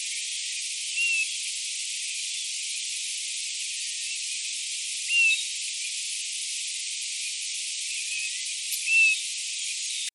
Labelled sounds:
European Golden Plover (Pluvialis apricaria)
- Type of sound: flight call
- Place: Labenne, Landes forest, Aquitaine, France
- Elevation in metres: 0
- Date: 2013-11-22 10:30